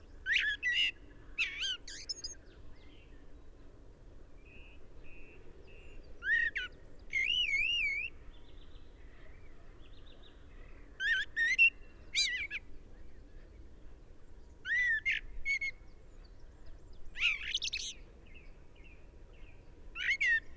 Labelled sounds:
Common Blackbird (Turdus merula)
- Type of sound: song